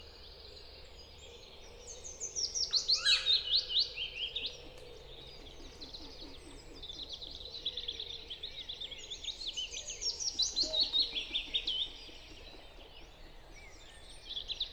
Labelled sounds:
Black Woodpecker (Dryocopus martius)
- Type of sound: call